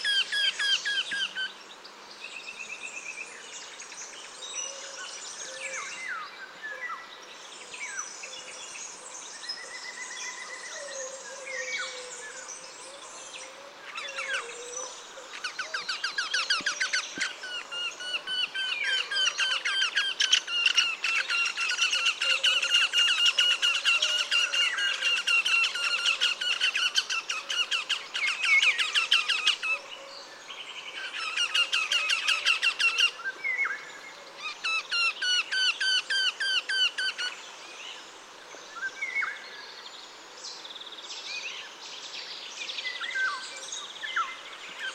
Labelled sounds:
Eurasian Wryneck (Jynx torquilla)
- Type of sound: song